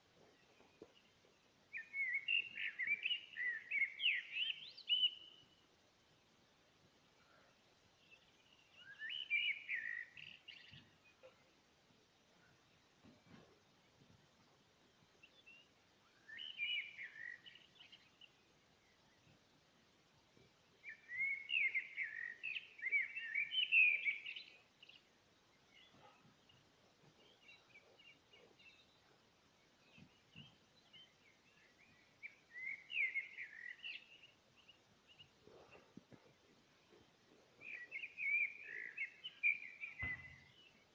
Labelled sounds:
Common Blackbird (Turdus merula)
- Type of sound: song